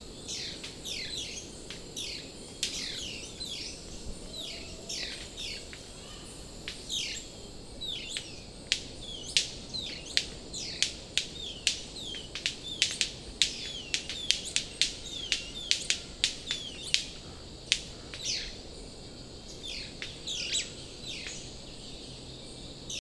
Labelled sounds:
White-collared Manakin (Manacus candei)
- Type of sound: call
- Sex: male
- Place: Puerto Viejo de Talamanca, Limón, Costa Rica
- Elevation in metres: 40
- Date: 2017-10-24 07:30